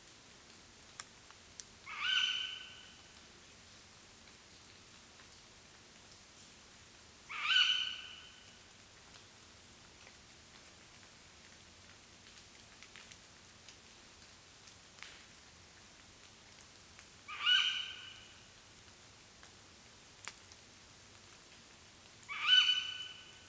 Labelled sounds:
Tawny Owl (Strix aluco)